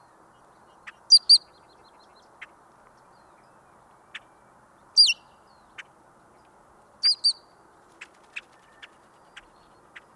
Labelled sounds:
Great-tailed Grackle (Quiscalus mexicanus)